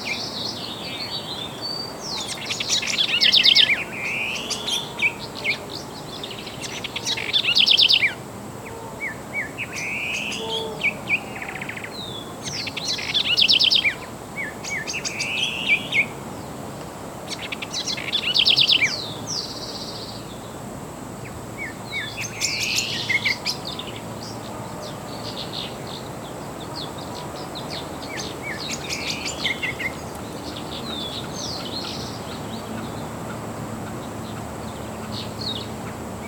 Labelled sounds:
Blue-grey Saltator (Saltator coerulescens)